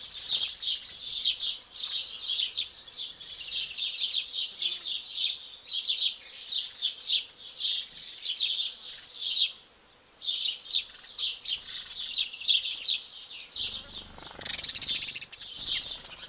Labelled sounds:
House Sparrow (Passer domesticus)